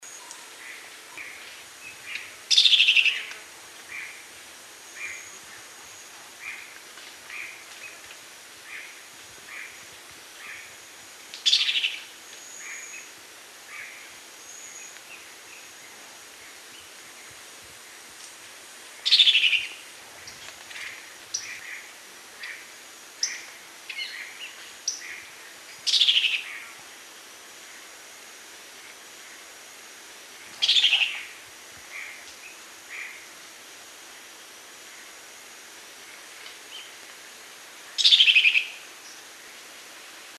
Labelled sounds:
Olivaceous Flatbill (Rhynchocyclus olivaceus)
- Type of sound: call
- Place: Estação Ecológica de Murici, Murici, Alagoas, Brazil
- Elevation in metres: 540
- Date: 2007-04-17 9:50